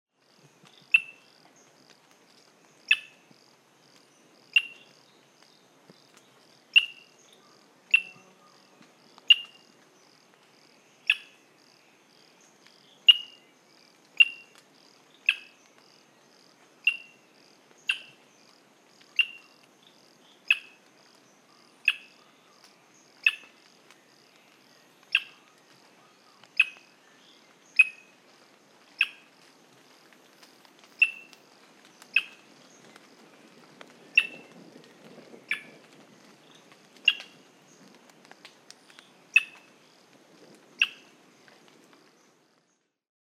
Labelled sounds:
Slaty Bristlefront (Merulaxis ater)
- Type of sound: call
- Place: Paraibuna, São Paulo, Brazil
- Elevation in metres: 1300
- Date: 2016-11-07 14:00
- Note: Gravado após uma rápida chuva